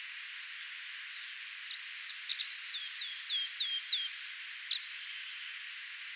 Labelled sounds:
Olive-backed Pipit (Anthus hodgsoni)
- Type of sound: song
- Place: Baikal Ringing Station, Tankhoy, Irkutsk, Russian Federation
- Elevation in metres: 440
- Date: 2018-06-07 05:38